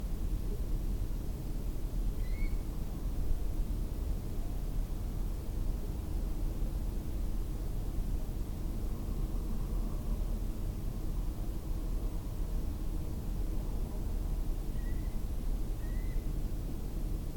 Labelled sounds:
Little Grebe (Tachybaptus ruficollis)
- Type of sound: flight call, nocturnal flight call
- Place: Kortrijk, West-Vlaanderen, Vlaanderen, Belgium
- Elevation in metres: 20
- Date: 2020-03-24 23:30